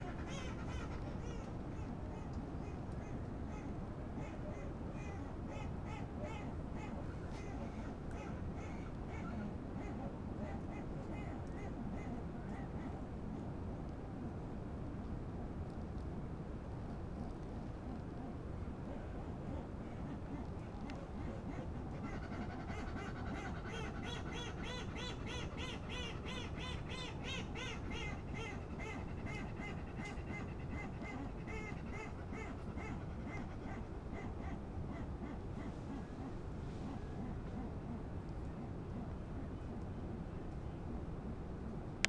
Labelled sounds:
Westland Petrel (Procellaria westlandica)
- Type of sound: call, song
- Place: Barrytown, Buller District, West Coast, New Zealand
- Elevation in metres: 10
- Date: 2015-04-08 19:00